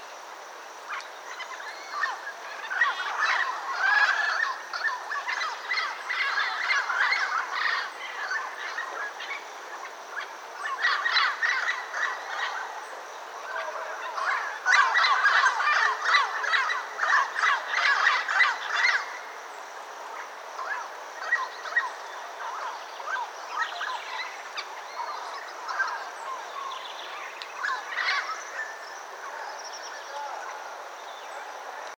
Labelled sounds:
Red-browed Amazon (Amazona rhodocorytha)
- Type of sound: call